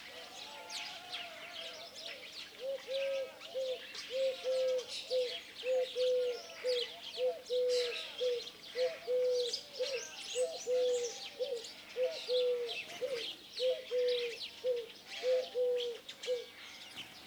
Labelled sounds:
Eurasian Collared Dove (Streptopelia decaocto)
- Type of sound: song
- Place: Jurilovca, Comuna Jurilovca, Județul Tulcea, Romania
- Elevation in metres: 20
- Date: 2023-07-05 06:42